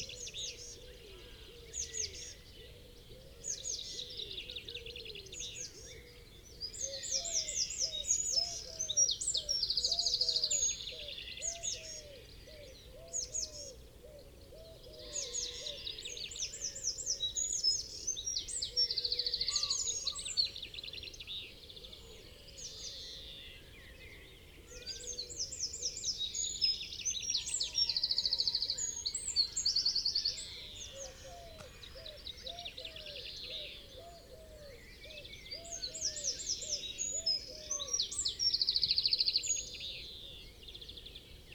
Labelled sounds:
Eurasian Wren (Troglodytes troglodytes)
- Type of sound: song